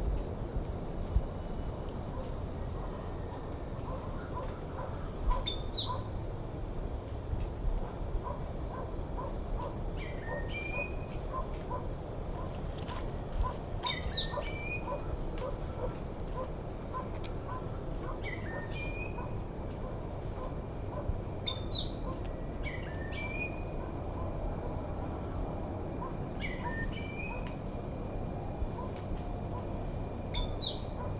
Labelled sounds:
Striolated Manakin (Machaeropterus striolatus)